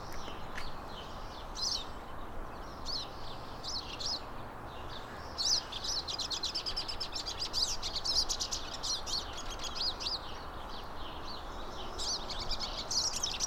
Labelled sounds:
Pine Siskin (Spinus pinus)
- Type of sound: song